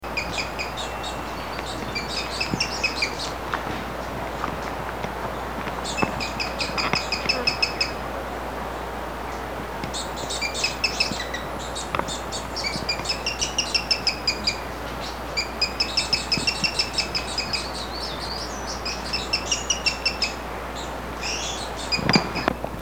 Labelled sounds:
Brown-breasted Bamboo Tyrant (Hemitriccus obsoletus)
- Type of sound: call
- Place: Itatiaia National Park - Agulhas Negras road, Brazil
- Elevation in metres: 1800
- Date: 2006-07-25 11:00
- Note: spontaneus calls!